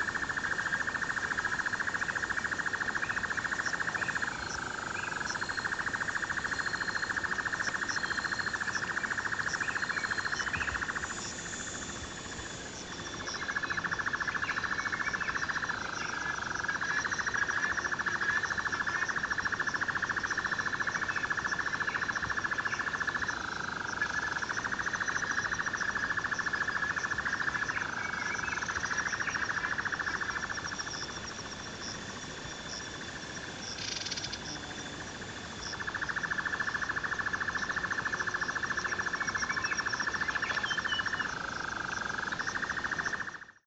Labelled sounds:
Square-tailed Nightjar (Caprimulgus fossii)
- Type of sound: song